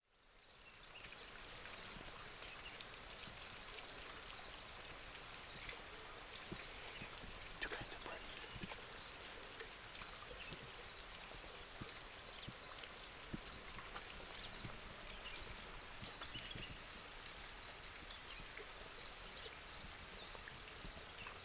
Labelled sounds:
Radde's Accentor (Prunella ocularis)
- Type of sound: call
- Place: Wadi Shees Park, United Arab Emirates
- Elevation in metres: 480
- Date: 2022-01-16 07:00
- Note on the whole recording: Dawn calls from overwintering vagrant in small mountain park; calling from lawns were feeding openly. Calling in response to playback